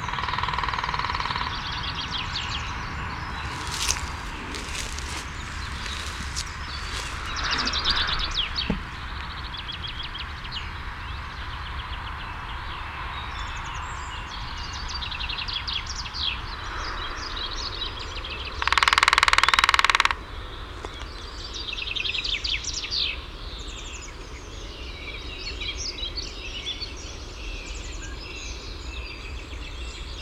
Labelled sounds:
Lesser Spotted Woodpecker (Dryobates minor)
- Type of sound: drumming